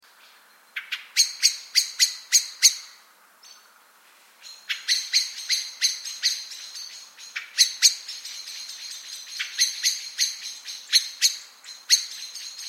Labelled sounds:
Common Blackbird (Turdus merula)
- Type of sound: call
- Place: Mundford, Norfolk, United Kingdom
- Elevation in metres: 200
- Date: 2010-12-07 07:40